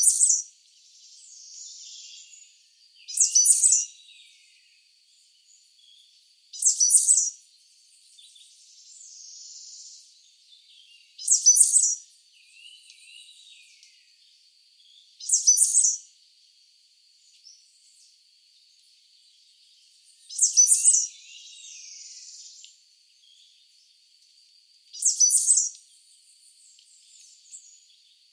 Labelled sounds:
Dull-colored Grassquit (Asemospiza obscura)
- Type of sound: song